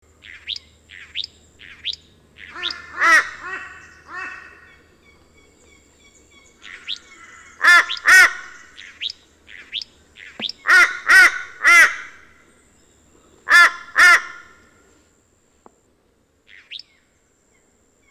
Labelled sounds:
Torresian Crow (Corvus orru)
- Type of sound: song
- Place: Benaraby, Queensland, Australia
- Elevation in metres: 50
- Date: 2011-10-27 05:30